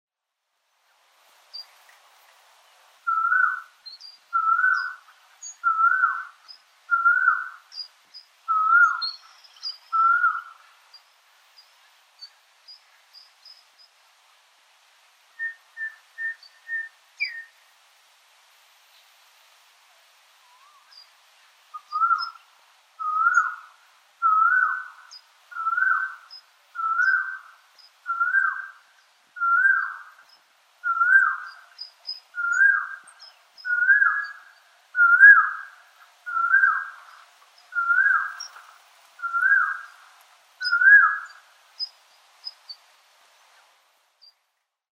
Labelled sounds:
Asian Koel (Eudynamys scolopaceus)
- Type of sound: song
- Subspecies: chinensis
- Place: Cape Nanhui, China
- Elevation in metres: 0
- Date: 2019-05-28 10:30